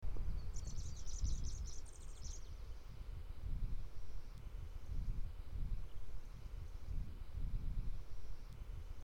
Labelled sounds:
Greater Yellow Finch (Sicalis auriventris)
- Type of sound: song
- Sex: male
- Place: Cerro La Ventana (Los Piletones), Serranía de Ventania, Pdo. Tornquist, Pcia. Bs. As., Argentina
- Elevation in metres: 550
- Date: 2015-12-02 09:30
- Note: Sicalis holmbergi: Fig3Ak BLL 484-36. Song. Second individual. Lopez-Lanus (2017) A new species of Yellow-Finch (Thraupidae: Sicalis) from